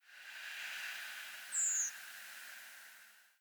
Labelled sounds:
Redwing (Turdus iliacus)
- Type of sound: flight call
- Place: Tychy Hetmańska (near Tychy), Tychy, śląskie, Poland
- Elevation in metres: 260
- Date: 2019-10-16 21:55
- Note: Nocturnal recording in the city, high pass filter 4000 Hz 12 dB, ZOOM H1n